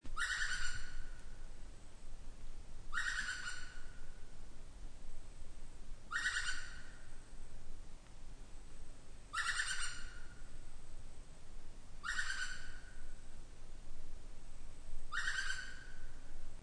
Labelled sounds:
Great Slaty Woodpecker (Mulleripicus pulverulentus)
- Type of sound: song
- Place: Mae Ping National Park, Amphoe Li, Lamphun, Thailand
- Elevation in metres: 440
- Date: 2018-11-30 17:00